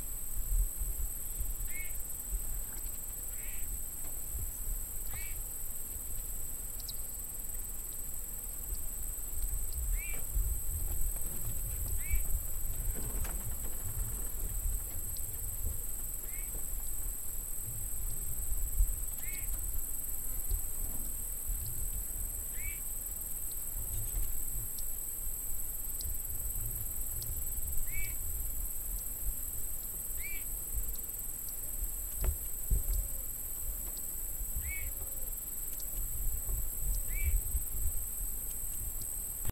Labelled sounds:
Sharp-tailed Grass Tyrant (Culicivora caudacuta)
- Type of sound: song